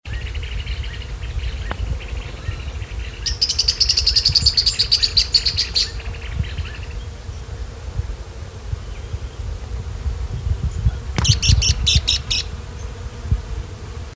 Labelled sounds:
Rusty-vented Canastero (Asthenes dorbignyi)
- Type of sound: chatters
- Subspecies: dorbignyi
- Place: Argentina Tucumán: Quilmes road, Argentina
- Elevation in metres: 1770
- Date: 2007-04-25 11:40